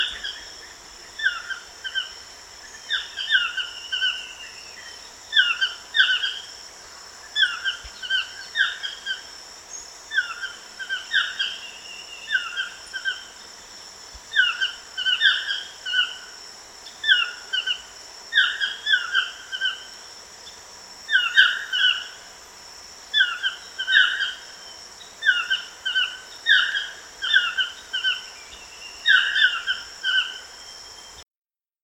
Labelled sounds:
Yellow-throated Toucan (Ramphastos ambiguus)
- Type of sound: song
- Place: La Selva Biological Station, Costa Rica
- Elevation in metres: 60
- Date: 2019-02-21 07:30